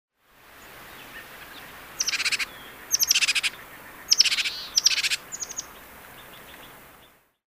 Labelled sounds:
Juniper Titmouse (Baeolophus ridgwayi)
- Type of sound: call
- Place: Red Rock Canyon National Conservation Area, Clark County, Nevada, United States
- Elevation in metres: 1100
- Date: 2018-01-16 07:39